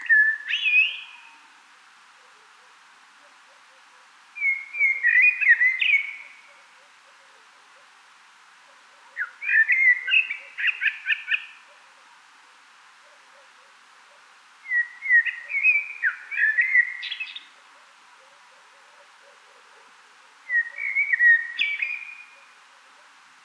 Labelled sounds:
Common Blackbird (Turdus merula)
- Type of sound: song